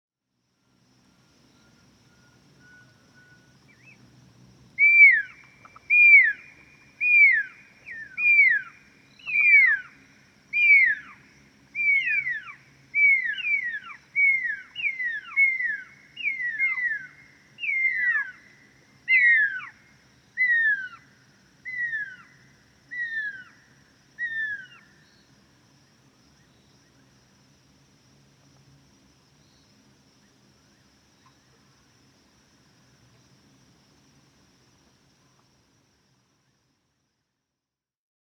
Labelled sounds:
Pearl-spotted Owlet (Glaucidium perlatum)
- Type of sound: song
- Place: Manyeleti Game Reserve, South Africa
- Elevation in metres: 360
- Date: 2023-08-30 19:00